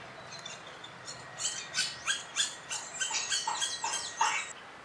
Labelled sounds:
Little Woodpecker (Veniliornis passerinus)
- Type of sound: call
- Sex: male
- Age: adult
- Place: Caldas Novas-Goiás: Pousada Jardim das Primaveras, Brazil
- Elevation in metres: 700
- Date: 2022-08-26 11:11